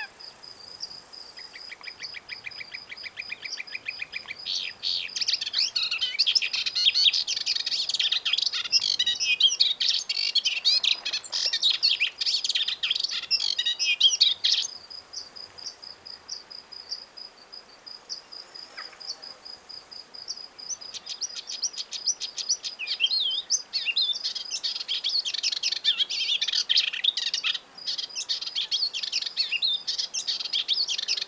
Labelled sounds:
Melodious Warbler (Hippolais polyglotta)
- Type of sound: song